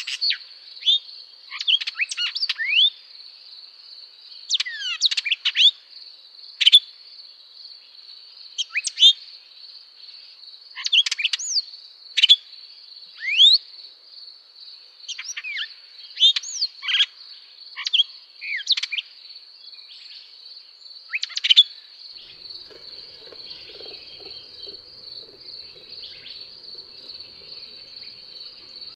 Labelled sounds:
Hooded Oriole (Icterus cucullatus)
- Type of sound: dawn song